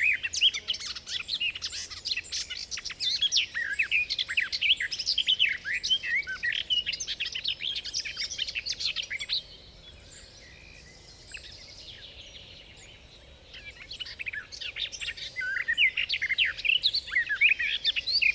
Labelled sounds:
Garden Warbler (Sylvia borin)
- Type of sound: song